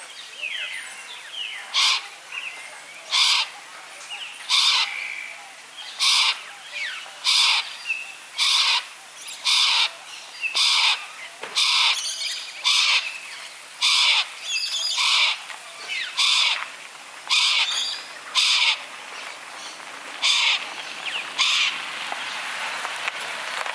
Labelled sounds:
Great Bowerbird (Chlamydera nuchalis)
- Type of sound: call
- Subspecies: nuchalis
- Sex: male
- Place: Pine Creek, Victoria - Daly Shire, Northern Territory, Australia
- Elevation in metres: 200
- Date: 2019-09-02 07:30
- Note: Calls from single male in front of entrance to bower, about 25 meters in front of Lazy Lizard Caravan Park in Pine Creek